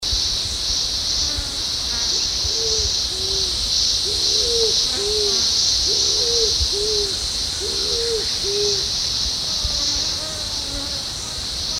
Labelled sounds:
Red-knobbed Imperial Pigeon (Ducula rubricera)
- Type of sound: song
- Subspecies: rufigula
- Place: Mt Austen, Guadalcanal, Solomon Islands
- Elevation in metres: 360
- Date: 2006-11-19 09:00